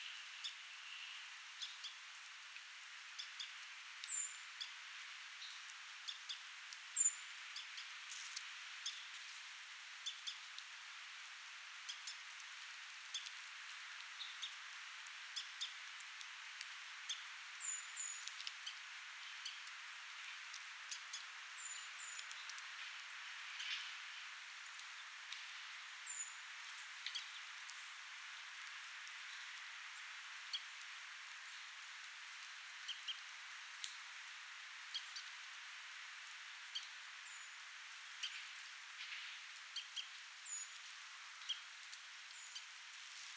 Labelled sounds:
Winter Wren (Troglodytes hiemalis)
- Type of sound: call, "chimp" call
- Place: Lee Martinez Park, Fort Collins, Larimer County, Colorado, United States
- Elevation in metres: 1500
- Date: 2017-11-08 13:40